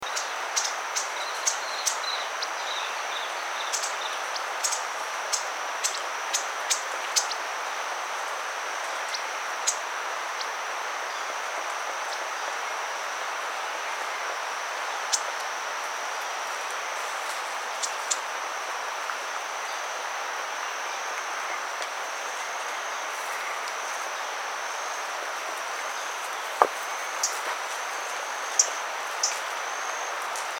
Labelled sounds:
MacGillivray's Warbler (Geothlypis tolmiei)
- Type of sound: call
- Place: Near La Concordia, Chiapas (area 2), Mexico
- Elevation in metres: 750
- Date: 2015-03-17 10:23